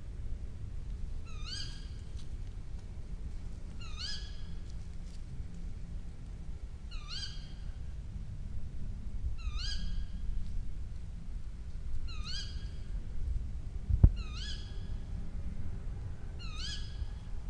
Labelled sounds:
Tawny Owl (Strix aluco)
- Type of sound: call